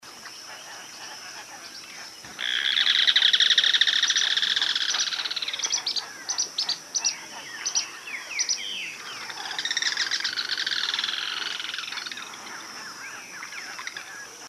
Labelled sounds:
Yellow-chinned Spinetail (Certhiaxis cinnamomeus)
- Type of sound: duet
- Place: Barreira do Campo, Rio Araguaia, Santana do Araguaia, Pará, Brazil
- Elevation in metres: 160
- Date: 2004-04-28 7:37
- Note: DCB 470-16p